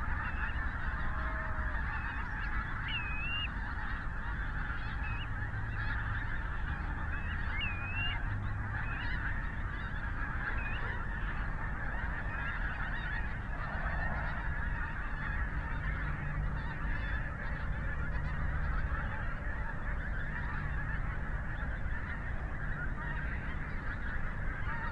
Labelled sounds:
Pink-footed Goose (Anser brachyrhynchus)